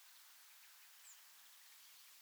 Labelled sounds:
Olive-backed Pipit (Anthus hodgsoni)
- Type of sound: flight call
- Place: Alvega (near Ortiga), Abrantes, Santarém, Portugal
- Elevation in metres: 40
- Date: 2023-10-21 08:00
- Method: in the hand